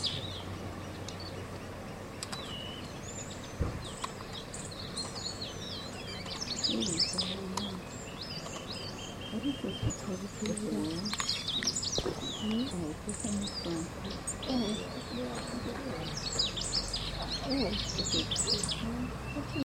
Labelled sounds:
Chestnut-crowned Sparrow-Weaver (Plocepasser superciliosus)